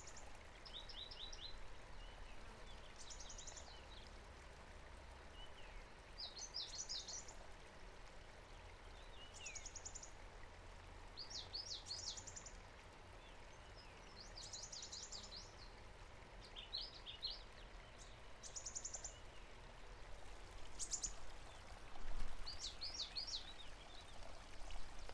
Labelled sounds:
Mrs. Gould's Sunbird (Aethopyga gouldiae)
- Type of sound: call